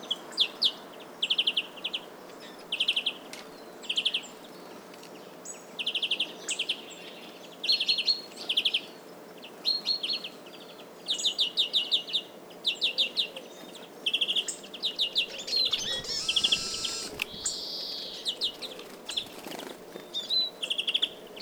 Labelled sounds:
European Greenfinch (Chloris chloris)
- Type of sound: call